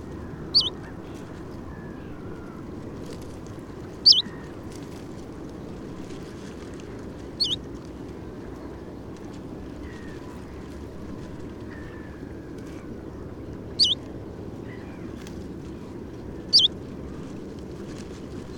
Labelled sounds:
Common Chiffchaff (Phylloscopus collybita)
- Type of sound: call